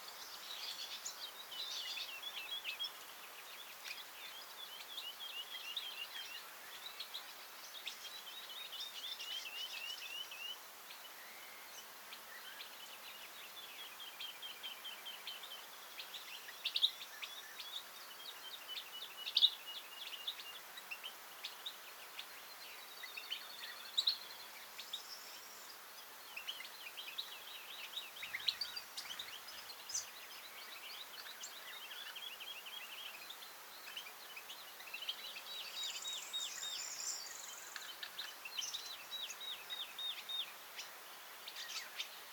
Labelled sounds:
European Goldfinch (Carduelis carduelis)